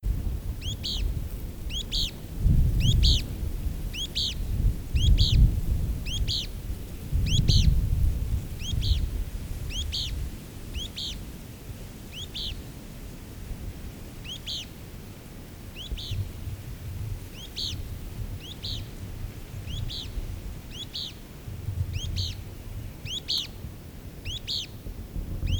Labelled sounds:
Pale-breasted Spinetail (Synallaxis albescens)
- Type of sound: song
- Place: Reserva Biológica Municipal Poço D'Anta, Juiz de Fora, MG., Brazil
- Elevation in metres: 850
- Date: 2021-09-23 10:46